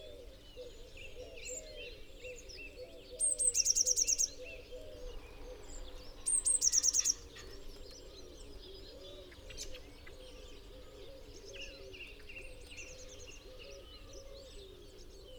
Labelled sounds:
Eurasian Blue Tit (Cyanistes caeruleus)